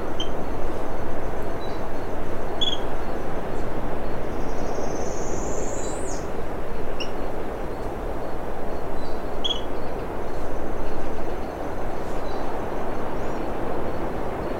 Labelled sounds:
Hangnest Tody-Tyrant (Hemitriccus nidipendulus)
- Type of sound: song